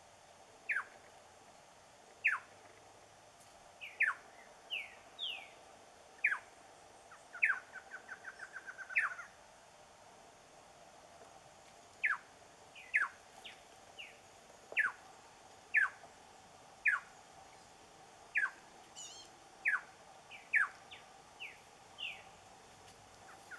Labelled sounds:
Rosy Thrush-tanager (Rhodinocichla rosea)
- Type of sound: song